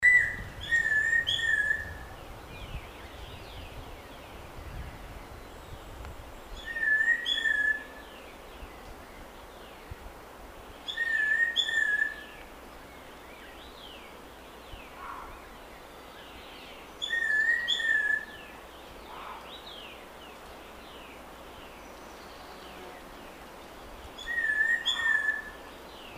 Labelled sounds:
Rusty Laughingthrush (Pterorhinus poecilorhynchus)
- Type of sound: song?
- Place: Dasyeushan Forest Reserve, Taiwan
- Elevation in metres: 2000
- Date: 2009-04-26 09:00